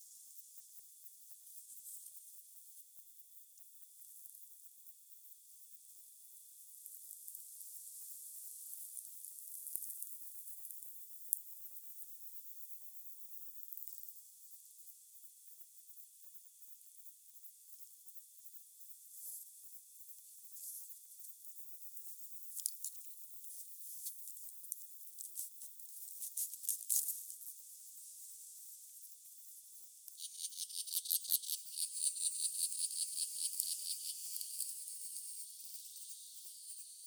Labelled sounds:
Tessellana tessellata
- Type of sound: calling song
- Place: Arrondissement d'Ajaccio (near Serra-di-Ferro), Corse-du-Sud, Corsica, France
- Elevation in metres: 0
- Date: 2022-07-01 21:00